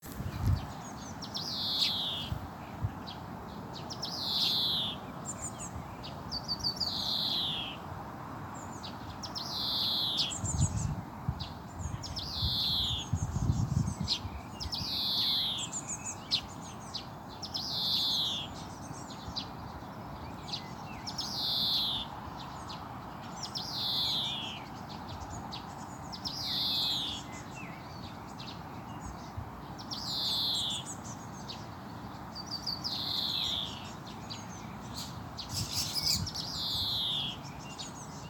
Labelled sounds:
European Greenfinch (Chloris chloris)
- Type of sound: song
- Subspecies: chloris
- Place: Vanadislunden (near Stockholm), Stockholm Municipality, Stockholms län, Sweden
- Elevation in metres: 40
- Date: 2023-06-23 05:40